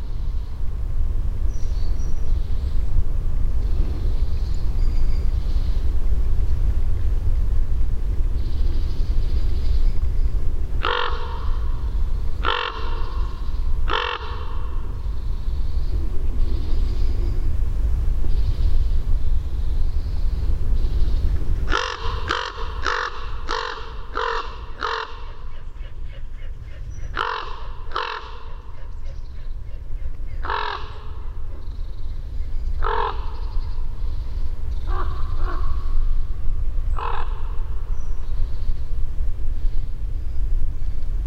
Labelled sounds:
Northern Raven (Corvus corax)